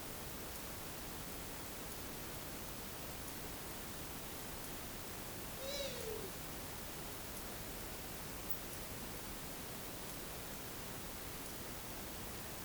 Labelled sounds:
Long-eared Owl (Asio otus)
- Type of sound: song